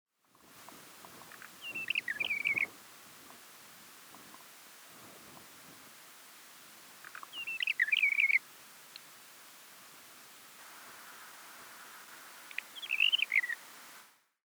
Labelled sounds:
Red-rumped Wheatear (Oenanthe moesta)
- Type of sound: song
- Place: 115 km north of Dahkla, Western Sahara, Morocco
- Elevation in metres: 50
- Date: 2014-03-06 10:30